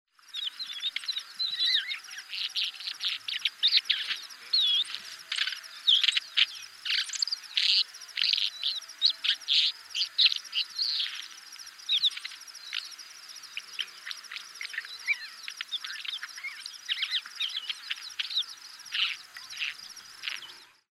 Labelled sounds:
Isabelline Wheatear (Oenanthe isabellina)
- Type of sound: song
- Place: Debre Libanos area, Ethiopia
- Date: 2015-12-01 14:00